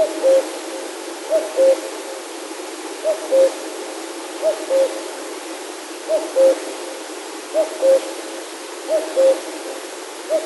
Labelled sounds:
Common Cuckoo (Cuculus canorus)
- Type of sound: song